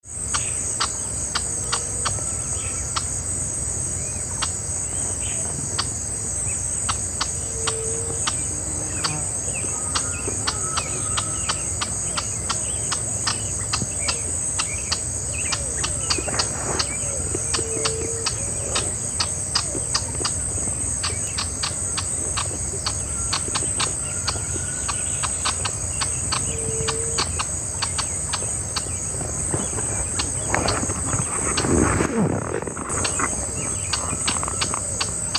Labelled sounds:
Lesser Hornero (Furnarius minor)
- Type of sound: alarm call
- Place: Orellana: river island at Añangu, Ecuador
- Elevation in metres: 220
- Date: 1995-12-14 11:50